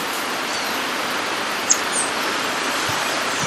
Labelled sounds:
Black-tailed Myiobius (Myiobius atricaudus)
- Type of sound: call
- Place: Porto Franco, Maranhão Ecopousada Brasil, Brazil
- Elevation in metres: 280
- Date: 2019-07-14 10:31